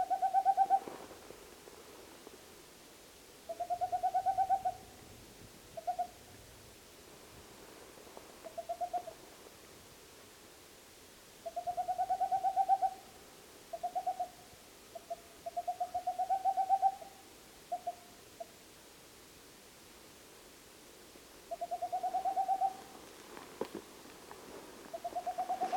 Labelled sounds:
Boreal Owl (Aegolius funereus)
- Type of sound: song